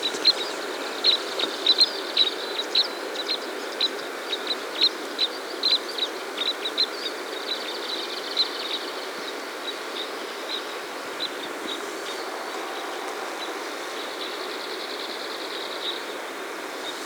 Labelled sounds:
Red Crossbill (Loxia curvirostra)
- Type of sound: flight call
- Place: Road to Teplie Ozera, Irkutsk Oblast, Russian Federation
- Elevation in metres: 480
- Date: 2019-06-21 05:00